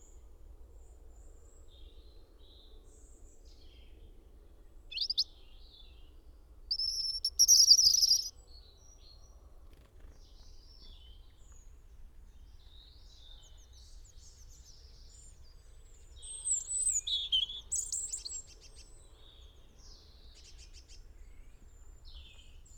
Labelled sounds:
European Robin (Erithacus rubecula)
- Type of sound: song